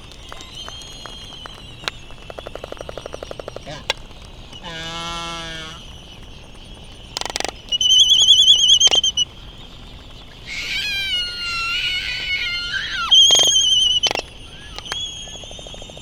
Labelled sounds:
Laysan Albatross (Phoebastria immutabilis)